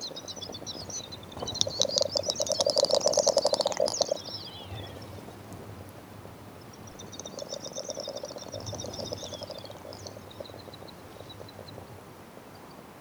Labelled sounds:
Great Snipe (Gallinago media)
- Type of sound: song